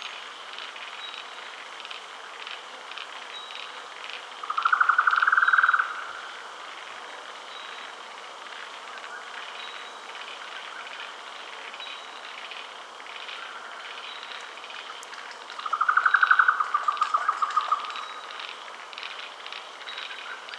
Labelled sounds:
Yellow-throated Honeyeater (Nesoptilotis flavicollis)
- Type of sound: call